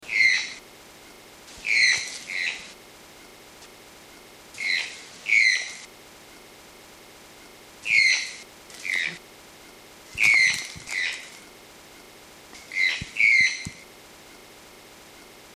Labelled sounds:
Channel-billed Toucan (Ramphastos vitellinus)
- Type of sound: song
- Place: Linhares, Espirito Santo, Brazil
- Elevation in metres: 50
- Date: 2013-02-03 09:30